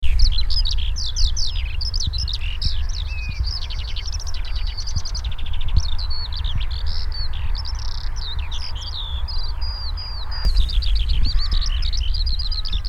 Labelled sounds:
Eurasian Skylark (Alauda arvensis)
- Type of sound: song
- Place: Ludwigsburg (near Sachsenheim), Stuttgart, Baden-Württemberg, Germany
- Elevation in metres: 240
- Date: 2005-04-10 07:00